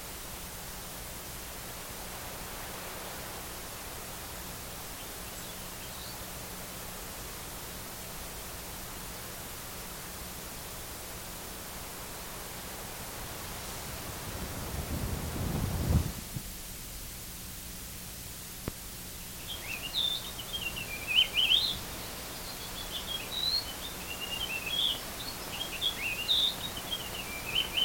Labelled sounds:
Russet-crowned Warbler (Myiothlypis coronata)
- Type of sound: song